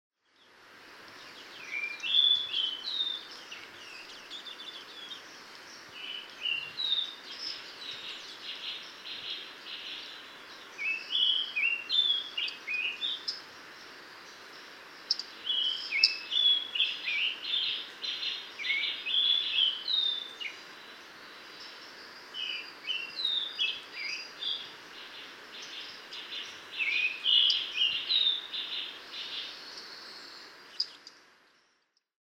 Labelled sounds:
Usambara Thrush (Turdus roehli)
- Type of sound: song
- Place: Magamba forest reserve, Tanga, Tanzania
- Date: 2019-11-02 10:00